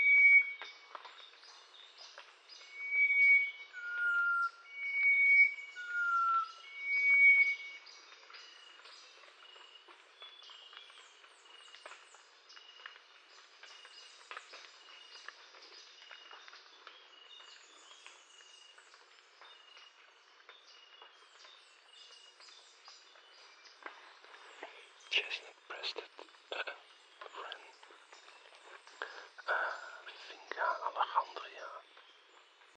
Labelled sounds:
Chestnut-breasted Wren (Cyphorhinus thoracicus)
- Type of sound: alarm call